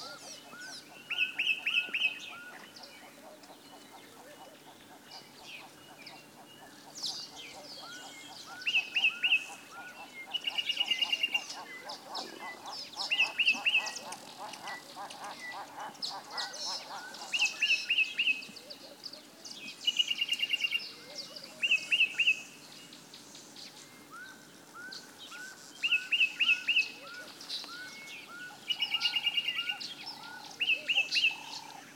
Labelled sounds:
Kalahari Scrub Robin (Cercotrichas paena)
- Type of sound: song